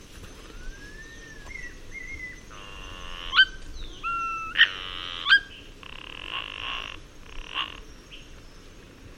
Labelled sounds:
Comoros Green Pigeon (Treron griveaudi)
- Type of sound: song
- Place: Miringoni, Fomboni, Mwali, Comoros
- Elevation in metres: 220
- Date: 2017-10-13 07:00